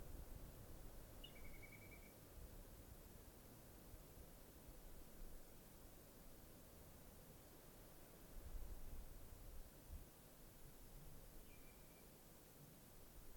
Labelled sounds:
Common Redshank (Tringa totanus)
- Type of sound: nocturnal flight call
- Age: adult
- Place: Kinloch, Isle of Rum, Scotland, United Kingdom
- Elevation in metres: 10
- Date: 2021-04-15 21:42